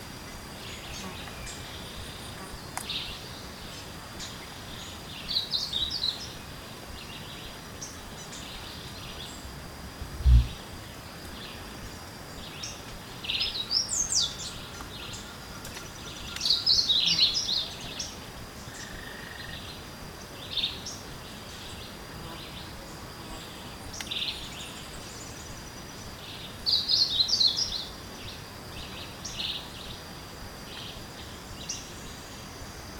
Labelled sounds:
Blackish-blue Seedeater (Amaurospiza moesta)
- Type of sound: song